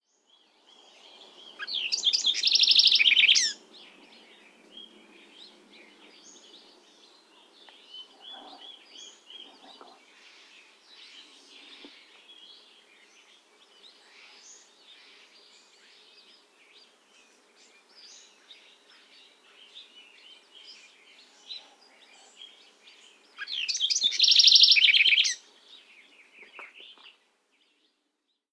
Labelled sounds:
House Wren (Troglodytes aedon)
- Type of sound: song
- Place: Atascadero, California, Cerro Alto Campground, United States
- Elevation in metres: 320
- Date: 2014-06-22 7:45